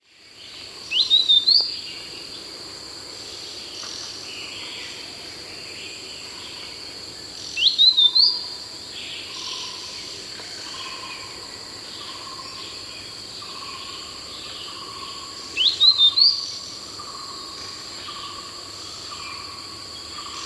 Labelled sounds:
Grey-headed Canary-flycatcher (Culicicapa ceylonensis)
- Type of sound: song
- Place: Doi Ang Khang, North Western Thailand, Thailand
- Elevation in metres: 1400
- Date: 2011-12-16 06:00